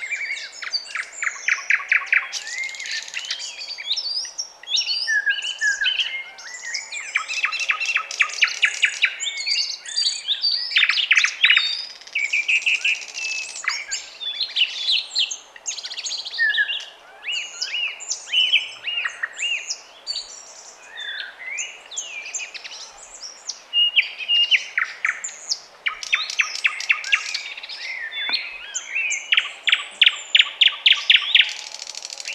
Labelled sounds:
Thrush Nightingale (Luscinia luscinia)
- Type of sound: song